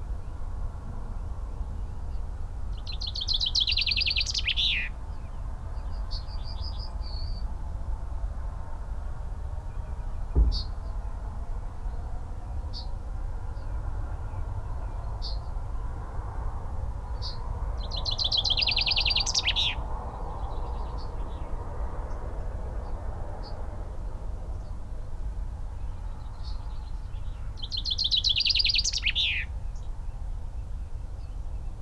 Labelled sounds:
Common Chaffinch (Fringilla coelebs)
- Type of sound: song